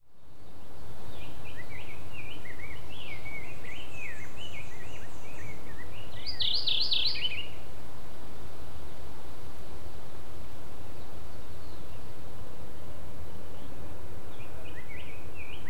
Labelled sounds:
Mourning Warbler (Geothlypis philadelphia)
- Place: Dogbane Trail, Jenkin's Complex, Queens County, Prince Edward Island, Canada
- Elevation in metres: 40
- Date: 2020-06-12 08:44